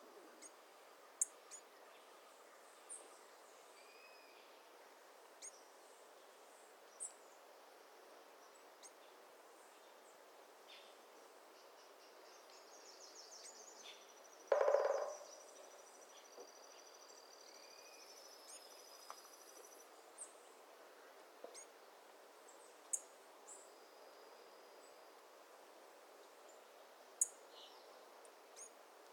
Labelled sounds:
Orange-billed Sparrow (Arremon aurantiirostris)
- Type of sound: begging call, call
- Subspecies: occidentalis
- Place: Pichincha: Mindo 1275 m, Ecuador
- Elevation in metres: 1300
- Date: 2023-10-09 11:00
- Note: two call types, both of which are within the 1-2 sec range: 2 birds seen, one appeared to be following the other, and although both had orange bills, I think one was a younger bird, and one of those (eg, at 1.5sec) call types may be a begging call type